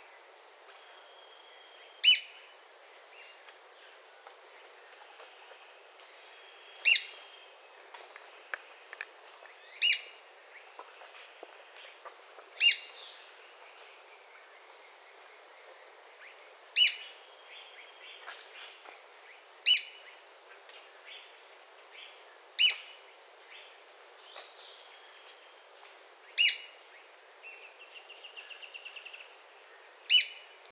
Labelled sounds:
White-crested Spadebill (Platyrinchus platyrhynchos)
- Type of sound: call